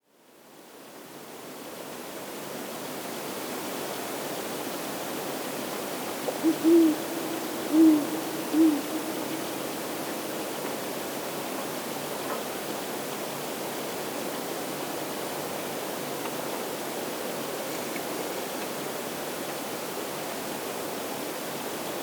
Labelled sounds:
Great Horned Owl (Bubo virginianus)
- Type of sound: song
- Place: Martinvale Road bend to SW, Martinvale, Prince Edward Island, Canada
- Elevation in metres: 20
- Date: 2022-02-27 05:52